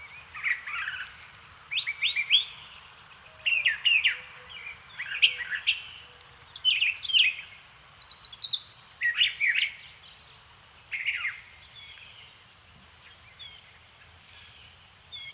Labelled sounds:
Brown Thrasher (Toxostoma rufum)
- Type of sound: song